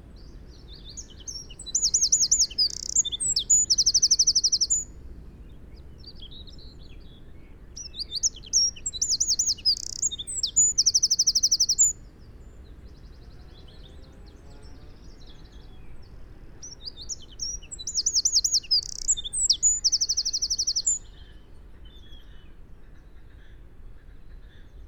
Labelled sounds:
Eurasian Wren (Troglodytes troglodytes)
- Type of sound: song